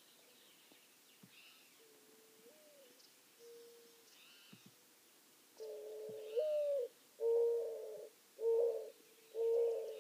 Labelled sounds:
Mourning Dove (Zenaida macroura)
- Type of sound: song